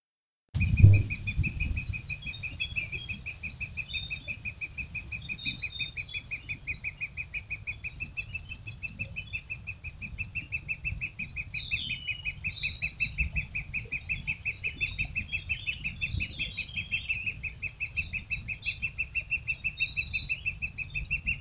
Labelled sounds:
Great Spotted Woodpecker (Dendrocopos major)
- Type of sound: hatchling or nestling
- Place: Saint-Ghislain, Hainaut, Wallonie, Belgium
- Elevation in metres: 30
- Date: 2020-05-28 13:55